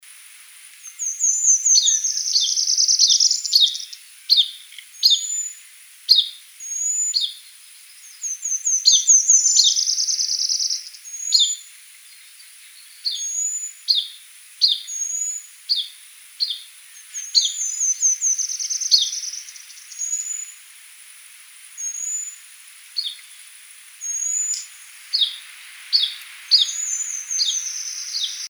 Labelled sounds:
Malagasy Green Sunbird (Cinnyris notatus)
- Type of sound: call
- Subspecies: notatus
- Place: Andohahela National Park, Mangatsiaka area, Madagascar
- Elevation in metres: 80
- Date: 2012-11-04